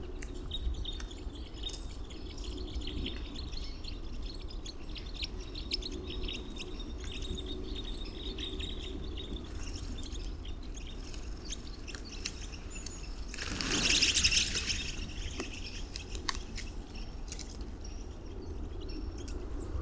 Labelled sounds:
Red Crossbill (Loxia curvirostra)
- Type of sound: call, flight call
- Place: Arrondissement d'Argentan (near Champsecret), Orne, Normandy, France
- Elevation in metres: 260
- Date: 2023-12-08 11:58